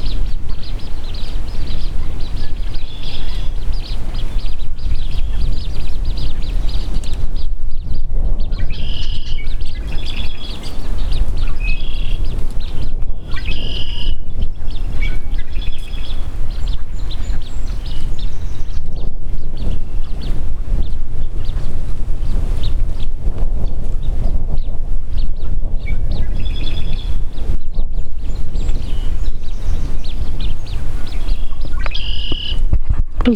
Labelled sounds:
Blue-winged Teal (Spatula discors)
- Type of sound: call